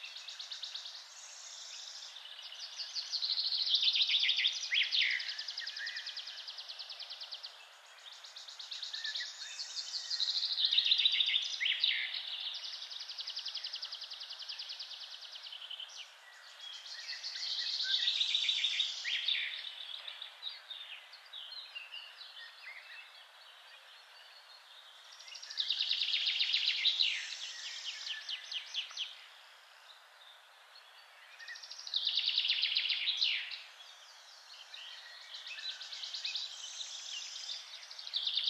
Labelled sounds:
Common Chaffinch (Fringilla coelebs)
- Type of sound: song